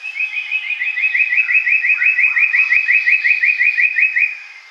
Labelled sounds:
Blyth's Paradise Flycatcher (Terpsiphone affinis)
- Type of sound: song
- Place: Phu Foi Lom, National Park, Tambon Thap Kung, Amphoe Nong Saeng, Chang Wat Udon Thani, Thailand
- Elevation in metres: 50
- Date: 2018-05-02 09:30